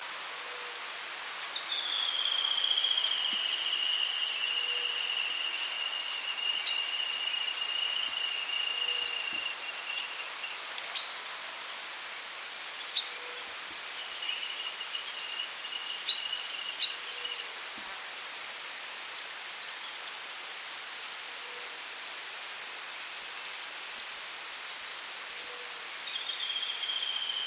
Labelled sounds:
Russet-crowned Crake (Rufirallus viridis)
- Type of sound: song
- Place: Roura, Montagne des Chevaux, French Guiana
- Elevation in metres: 110
- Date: 2019-02-27 18:00